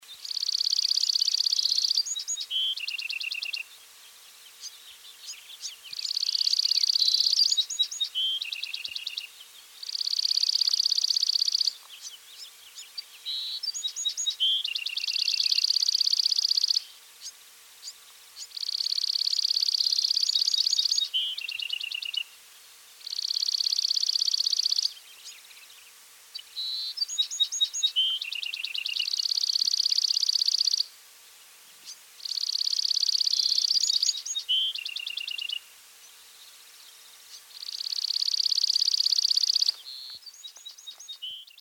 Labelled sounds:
Chipping Sparrow (Spizella passerina)
- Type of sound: song
- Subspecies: arizonae
- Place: Westgard Pass, White Mountains, Inyo, California, United States
- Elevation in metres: 2200
- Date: 1995-06-02
- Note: identification presumed (and I'm perfectly capable of confusing juncos with sparrows!)